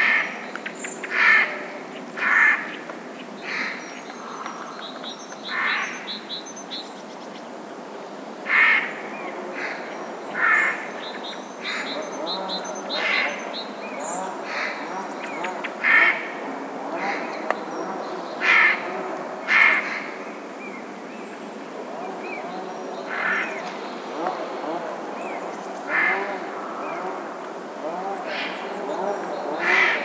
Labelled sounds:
Eurasian Jay (Garrulus glandarius)
- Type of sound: call